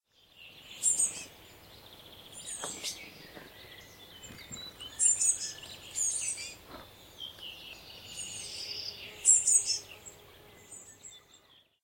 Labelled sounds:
Eurasian Blue Tit (Cyanistes caeruleus)
- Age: juvenile
- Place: Appuljärvi, Vehmaa, Vakka-Suomi, Finland
- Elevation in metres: 30
- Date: 2008-07-10 07:00